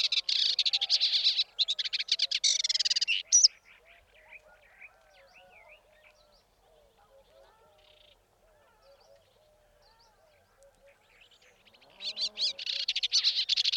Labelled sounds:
Sykes's Warbler (Iduna rama)
- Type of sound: song